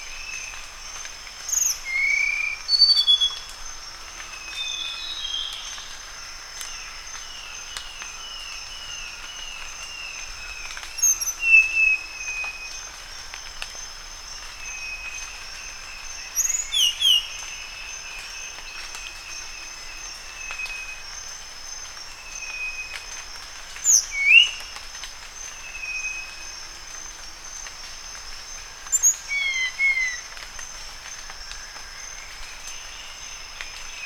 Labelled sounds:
Sunda Blue Flycatcher (Cyornis caerulatus)
- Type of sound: song